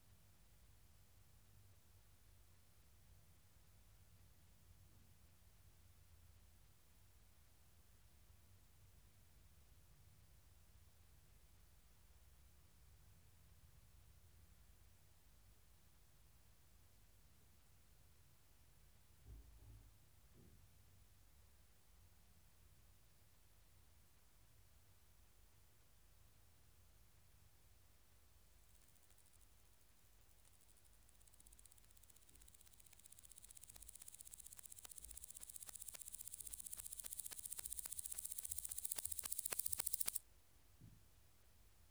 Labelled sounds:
Woodland Grasshopper (Omocestus rufipes)
- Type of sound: calling song